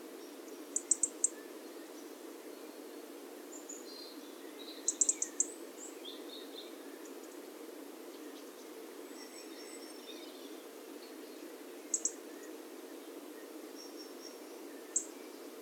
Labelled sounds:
European Robin (Erithacus rubecula)
- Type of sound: song